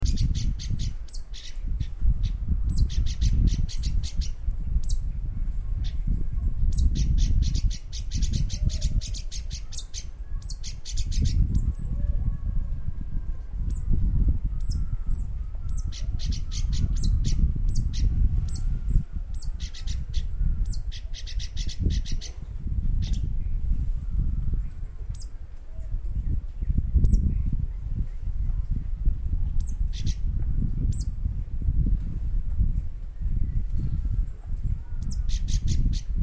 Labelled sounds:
Streaked Laughingthrush (Trochalopteron lineatum)
- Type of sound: call
- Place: Sarahan, Shimla, Himachal Pradesh, India
- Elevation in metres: 2200
- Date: 2012-12-17 17:00